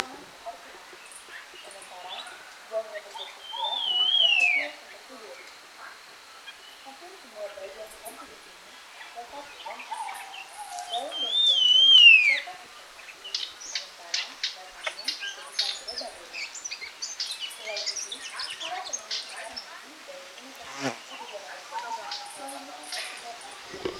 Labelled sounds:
Sunda Bush Warbler (Horornis vulcanius)
- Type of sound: alarm call, song
- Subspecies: vulcanius
- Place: Pasirjambu, Bandung Regency, West Java, Indonesia
- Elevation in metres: 2200
- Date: 2023-10-04 09:00
- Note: Song followed by alarm. The weird cuckoo/pigeon-like bird calling just above 1kHz is from the speaker played by the park management. High-pass filter at 1200hz 12dB, low pass filter 8000 hz 12 dB, noise reduction 4dB, normalized to -3db